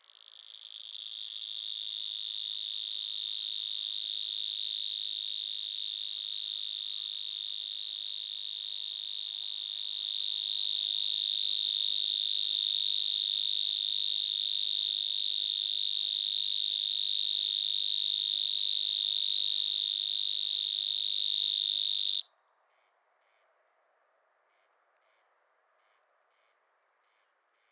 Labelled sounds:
Savi's Warbler (Locustella luscinioides)
- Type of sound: song